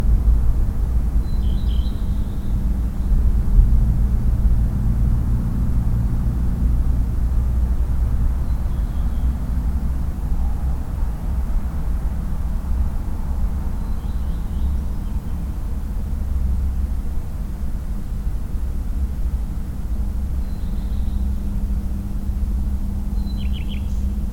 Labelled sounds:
Common Redstart (Phoenicurus phoenicurus)
- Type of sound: song
- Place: Dziki Park Angielski na Gocławiu (near Warszawa), Warszawa, Mazowieckie, Poland
- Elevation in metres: 80
- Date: 2021-05-14 01:00